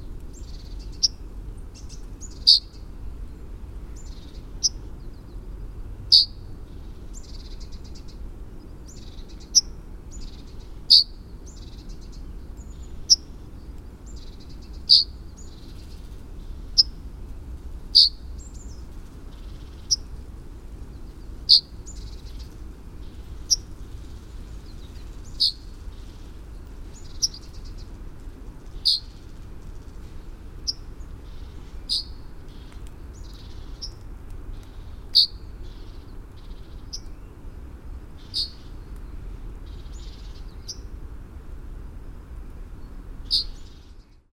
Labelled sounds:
Yellowhammer (Emberiza citrinella)
- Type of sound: call